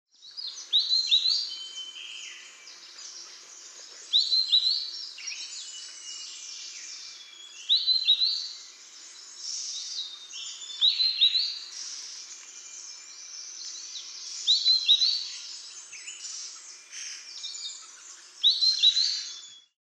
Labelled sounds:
Grey-headed Canary-flycatcher (Culicicapa ceylonensis)
- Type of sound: song
- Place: Eagle Nest, Bompu camp area, Arrunachal Pradesh, India
- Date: 2018-04-01 06:00